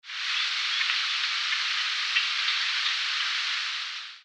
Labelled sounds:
Ticking Doradito (Pseudocolopteryx citreola)
- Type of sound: second song?
- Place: Rio Carapari, Tartagal, Salta, Argentina
- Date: 2005-09-10